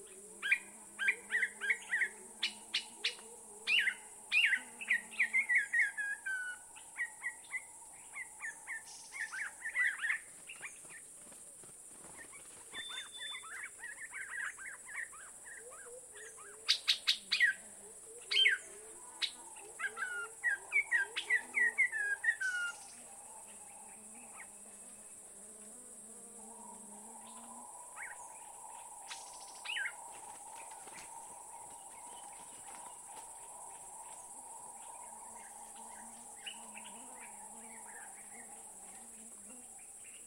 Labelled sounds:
Grey-headed Bristlebill (Bleda canicapillus)
- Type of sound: song